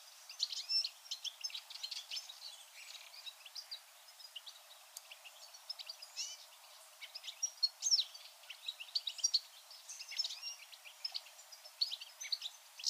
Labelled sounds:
Redwing (Turdus iliacus)